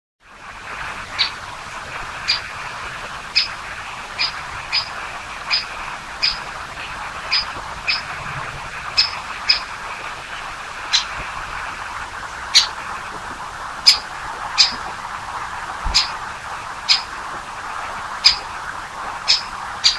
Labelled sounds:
Great Spotted Woodpecker (Dendrocopos major)
- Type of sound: call
- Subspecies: pinetorum
- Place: Zlatinata, Strelcha, Pazardzhik Province, Bulgaria
- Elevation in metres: 480
- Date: 2015-08-24 19:39